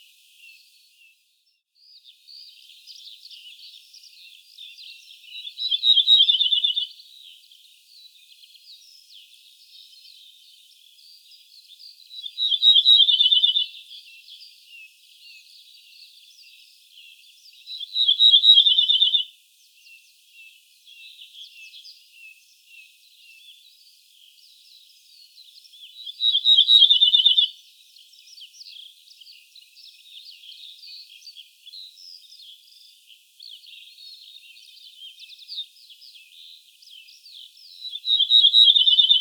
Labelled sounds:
Ortolan Bunting (Emberiza hortulana)
- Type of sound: song